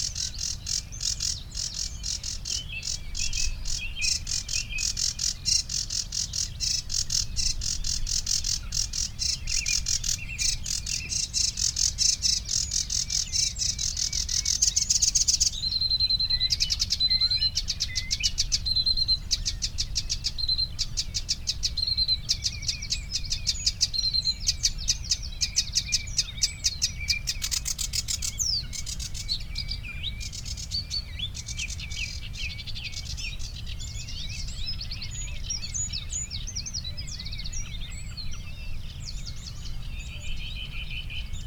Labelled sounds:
Sedge Warbler (Acrocephalus schoenobaenus)
- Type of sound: song